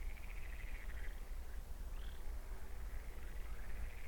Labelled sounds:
Baillon's Crake (Zapornia pusilla)
- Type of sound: Contact call, call
- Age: adult
- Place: Arrondissement d'Abbeville (near Port-le-Grand), Somme, Hauts-de-France, France
- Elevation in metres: 0
- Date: 2021-05-30 02:07